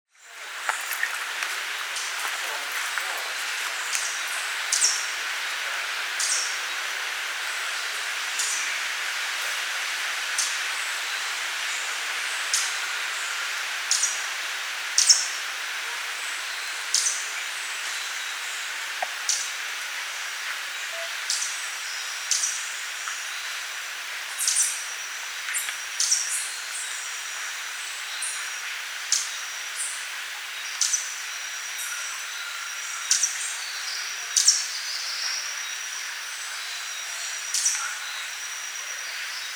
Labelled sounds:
White-tailed Sabrewing (Campylopterus ensipennis)
- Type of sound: song
- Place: Gilpen Track, Eastern Tobago, Trinidad & Tobago
- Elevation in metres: 420
- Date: 2019-02-23 14:00
- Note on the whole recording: Natural presumed song from a male perched on vine overhanging a gully with humid primary forest along Main Ridge